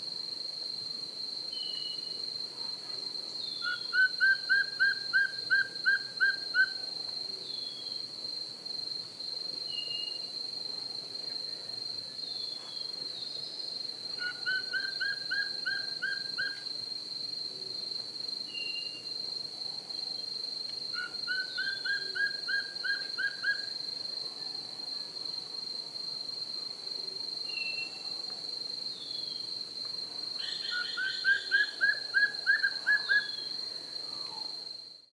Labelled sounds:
Wing-barred Piprites (Piprites chloris)
- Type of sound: song